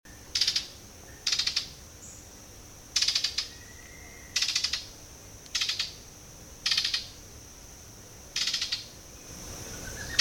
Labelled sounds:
White-breasted Wood Wren (Henicorhina leucosticta)
- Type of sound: call
- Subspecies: leucosticta
- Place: Vereda Los Bohíos, Hacienda Tintiná, Cuenca río Tapias, Guadual y borde de cañada, Colombia
- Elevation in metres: 830
- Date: 2002-03-02